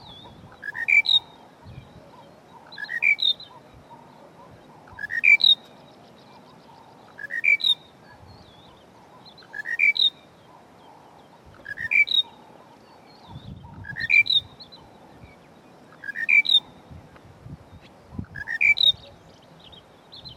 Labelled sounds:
Monotonous Lark (Mirafra passerina)
- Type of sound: call